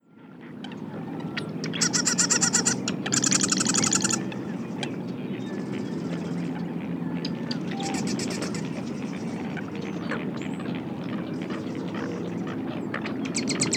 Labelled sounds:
Marsh Wren (Cistothorus palustris)
- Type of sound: song
- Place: Merced National Wildlife Refuge, Merced County, California, United States
- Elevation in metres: 30
- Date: 2017-02-13 8:40